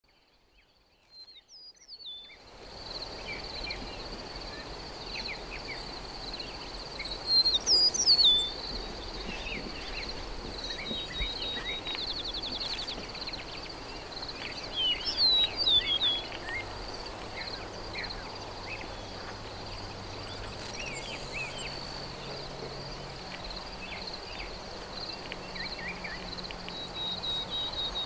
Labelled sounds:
Eastern Meadowlark (Sturnella magna)
- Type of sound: song
- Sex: male
- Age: adult
- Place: Suffield, Hartford County, Connecticut, United States
- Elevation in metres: 80
- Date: 2021-06-05 07:00
- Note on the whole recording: Bird singing from post in field, 20m away. Many background species: Field Sparrow, Northern Mockingbird, Grasshopper Sparrow, Dickcissel several times after minute 1.32